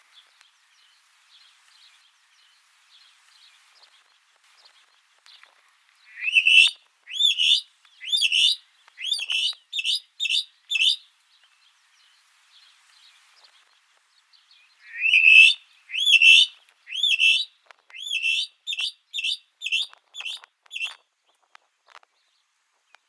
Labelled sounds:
Plumbeous Rail (Pardirallus sanguinolentus)
- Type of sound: call
- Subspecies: landbecki
- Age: adult
- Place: Quintero, Valparaiso, Valparaíso, Chile
- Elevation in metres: 10
- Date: 2023-11-06 03:00
- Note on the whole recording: Single individual calling from reedbeds along river